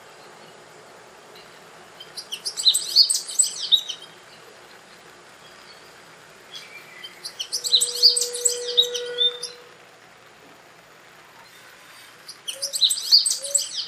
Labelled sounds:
Purple-throated Euphonia (Euphonia chlorotica)
- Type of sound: song